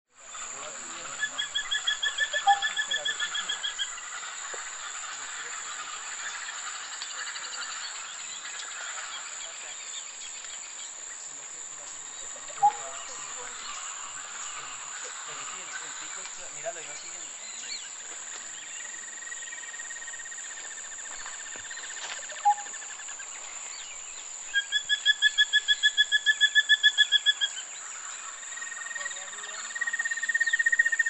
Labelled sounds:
Spot-breasted Woodpecker (Colaptes punctigula)
- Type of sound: call, song
- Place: La Palestina, Villagarzón, Putumayo, Colombia
- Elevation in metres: 340
- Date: 2017-11-14 09:10